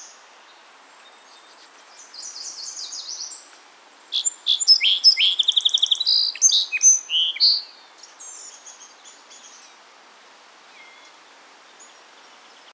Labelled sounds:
Song Sparrow (Melospiza melodia)
- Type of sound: song